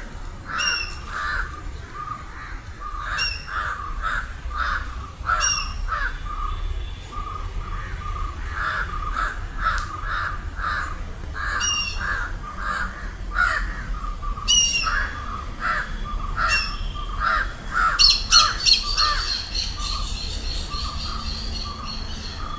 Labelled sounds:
Indian Grey Hornbill (Ocyceros birostris)
- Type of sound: call